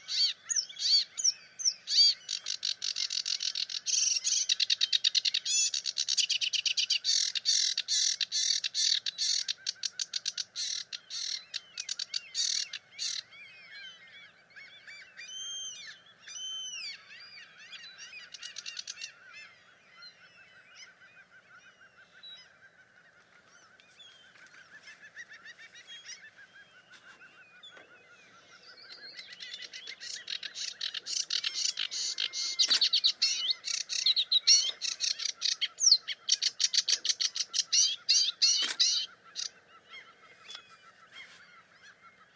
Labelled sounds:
Sedge Warbler (Acrocephalus schoenobaenus)
- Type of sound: song